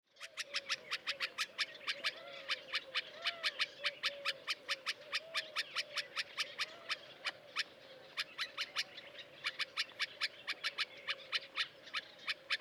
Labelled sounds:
White-eared Bulbul (Pycnonotus leucotis)
- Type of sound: alarm call
- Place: Dez Protected Area, Iran
- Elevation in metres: 40
- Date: 2017-04-13 17:16